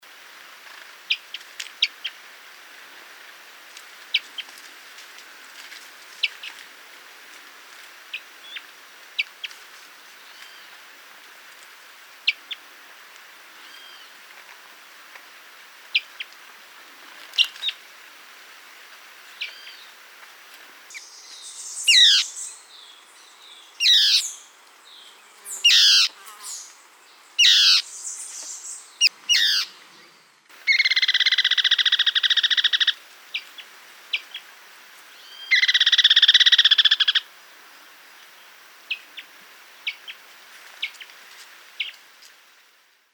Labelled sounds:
Rusty-backed Antwren (Formicivora rufa)
- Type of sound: call
- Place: Aquidauana, MS. Fazenda Aguapé, Brazil
- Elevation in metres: 128
- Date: 2004-07-17 09:29
- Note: Cerrado. These are Calls D and E in our DVD-ROM 'Birds of Brazil'. First calls (D) probably by female and then longer call (E) probably by male